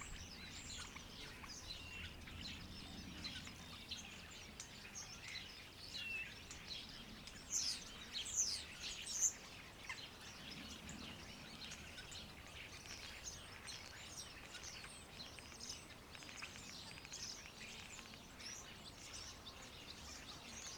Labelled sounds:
Common Starling (Sturnus vulgaris)
- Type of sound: call